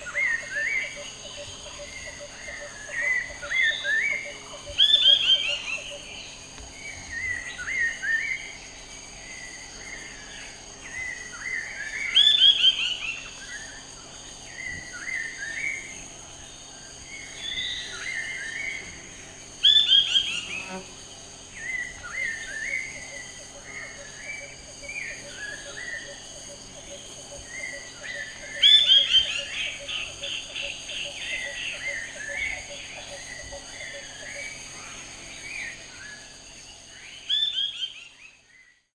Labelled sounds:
Crimson-winged Woodpecker (Picus puniceus)
- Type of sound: call